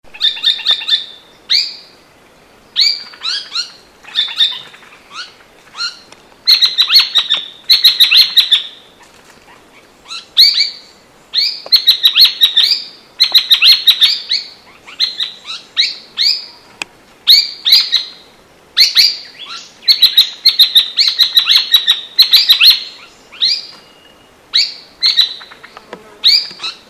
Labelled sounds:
Australian Logrunner (Orthonyx temminckii)
- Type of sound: song
- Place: Lamington National Park (near O'reilly), Queensland, Australia
- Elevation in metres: 900
- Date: 2014-10-12 08:30
- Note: Part two: Two pairs in a territorial dispute in a rainforest. They where moving around each other and displaying agressively